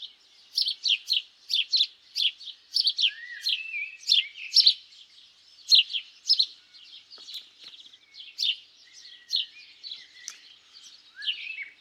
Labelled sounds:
Italian Sparrow (Passer italiae)